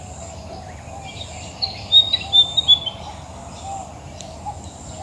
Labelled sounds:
Northern Fantail (Rhipidura rufiventris)
- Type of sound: song
- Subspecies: isura
- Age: adult
- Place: Charles Darwin University, Darwin Municipality, Northern Territory, Australia
- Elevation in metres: 10
- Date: 2021-05-09 07:07
- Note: typical song phrase